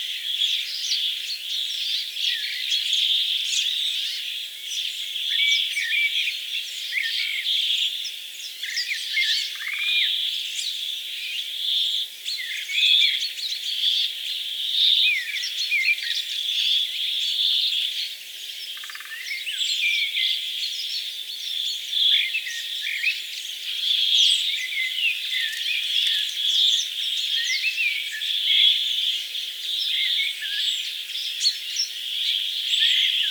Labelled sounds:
Brambling (Fringilla montifringilla)
- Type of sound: song